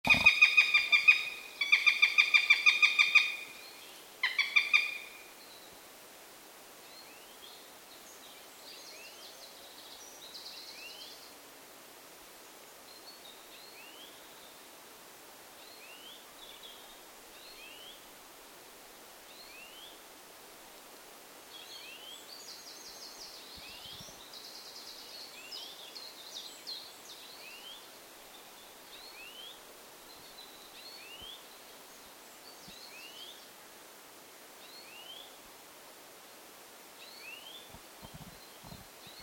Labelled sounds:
Northern Goshawk (Accipiter gentilis)
- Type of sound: call
- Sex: female
- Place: Le Bois-Plage-en-Ré, Charente-Maritime, Nouvelle-Aquitaine, France
- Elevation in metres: 10
- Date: 2015-03-23 11:00
- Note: femelle calling